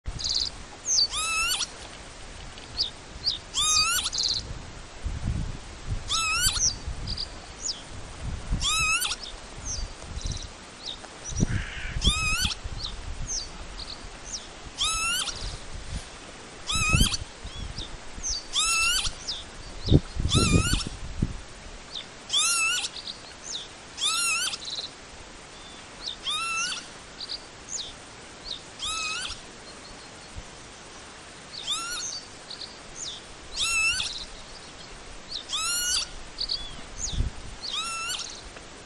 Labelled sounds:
Northern Lapwing (Vanellus vanellus)
- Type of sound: alarm call, flight call
- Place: Cherepovetskiy rayon, Vologodskaya oblast', Russian Federation
- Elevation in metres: 100
- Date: 2006-07-04 14:00